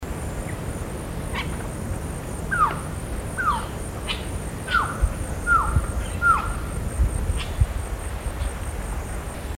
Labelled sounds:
Makira Starling (Aplonis dichroa)
- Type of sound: call
- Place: Tawaitara 3 km E Kirakira, Makira, Solomon Islands
- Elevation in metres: 20
- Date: 2006-11-25 06:25
- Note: Loud call is Meliarchus. Tape ref. B 563-566